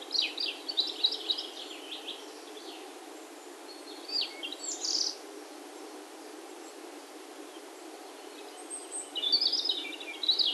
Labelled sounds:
European Robin (Erithacus rubecula)
- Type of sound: song